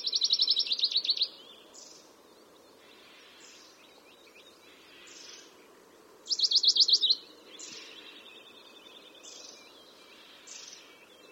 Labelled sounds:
Western Bonelli's Warbler (Phylloscopus bonelli)
- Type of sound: song